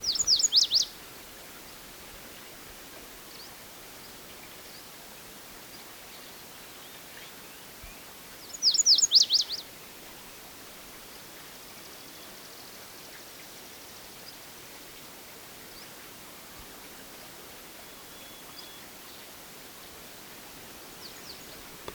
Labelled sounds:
Lazuli Bunting (Passerina amoena)
- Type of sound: song
- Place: Bear Canyon, Pryor Mountains, Carbon County, Montana, United States
- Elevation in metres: 1600
- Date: 2017-05-20 10:10